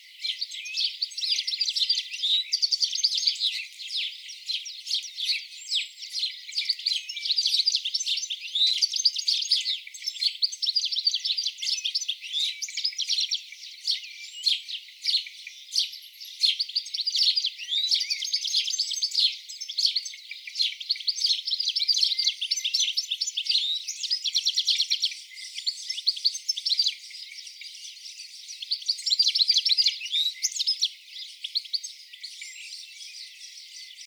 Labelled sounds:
European Goldfinch (Carduelis carduelis)
- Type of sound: song